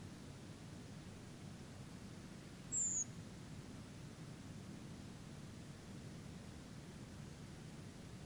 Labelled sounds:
Redwing (Turdus iliacus)
- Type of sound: nocturnal flight call
- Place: Barleycove, County Cork, Ireland
- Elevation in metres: 0
- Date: 2022-11-18 23:00